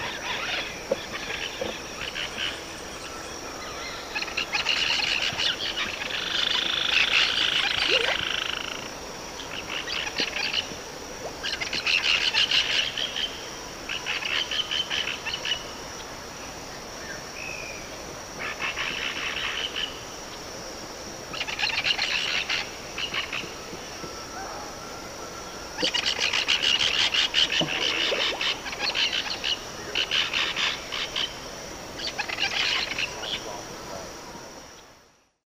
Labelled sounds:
Short-tailed Parrot (Graydidascalus brachyurus)